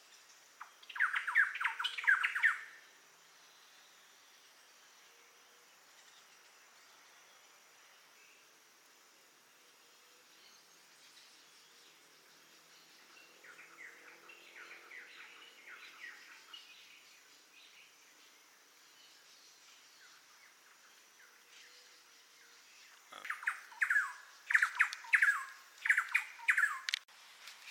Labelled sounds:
Thrush-like Wren (Campylorhynchus turdinus)
- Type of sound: song